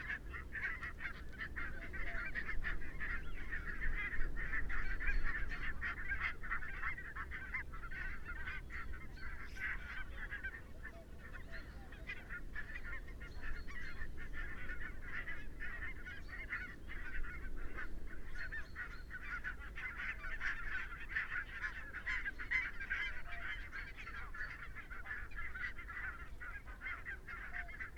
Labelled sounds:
Barnacle Goose (Branta leucopsis)